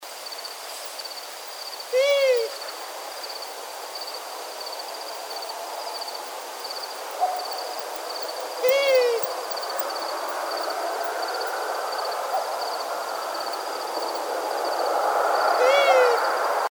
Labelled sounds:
Long-eared Owl (Asio otus)
- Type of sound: song
- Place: Brzózki, Powiat policki, Zachodniopomorskie, Poland
- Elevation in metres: 20
- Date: 2022-05-22 22:30